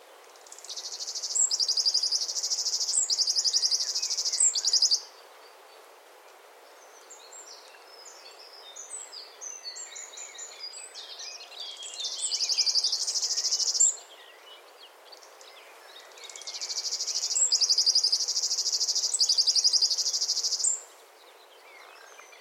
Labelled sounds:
River Warbler (Locustella fluviatilis)
- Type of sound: song